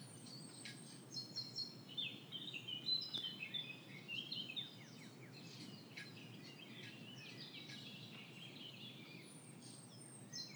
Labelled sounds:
Eurasian Blackcap (Sylvia atricapilla)